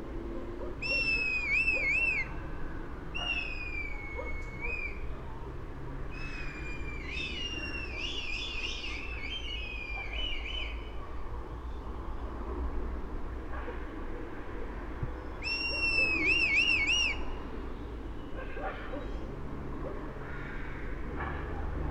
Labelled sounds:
Red Kite (Milvus milvus)
- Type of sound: call